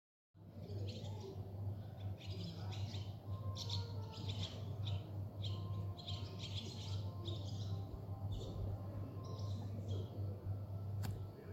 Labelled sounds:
Barn Swallow (Hirundo rustica)
- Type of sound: flight call, song
- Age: adult
- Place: Caccuri (near Santa Rania), Provincia di Crotone, Calabria, Italy
- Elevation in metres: 460
- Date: 2020-07-18 12:50